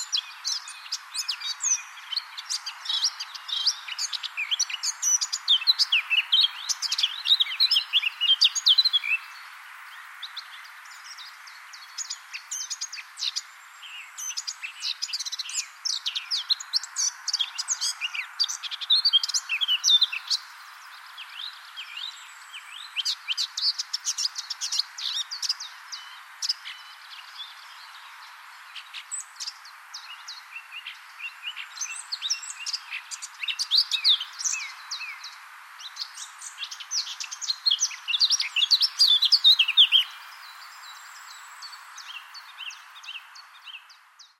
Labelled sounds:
Eurasian Blackcap (Sylvia atricapilla)
- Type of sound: song